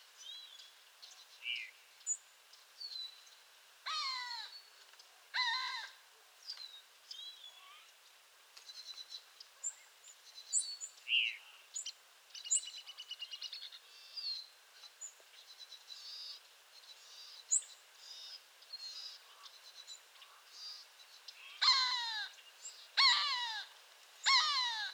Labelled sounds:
Cooper's Hawk (Accipiter cooperii)
- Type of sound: call